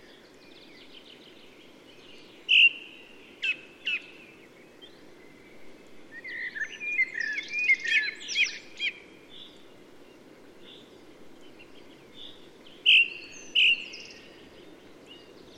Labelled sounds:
Ring Ouzel (Turdus torquatus)
- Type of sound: song